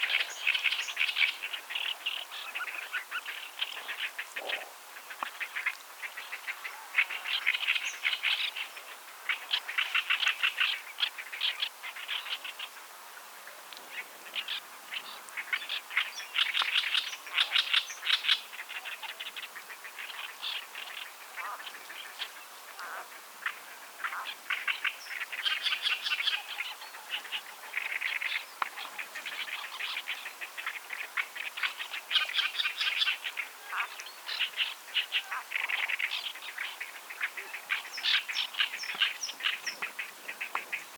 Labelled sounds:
Paddyfield Warbler (Acrocephalus agricola)
- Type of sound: song